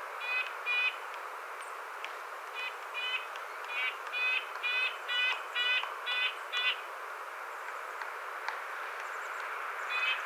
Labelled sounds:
Red-breasted Nuthatch (Sitta canadensis)
- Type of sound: song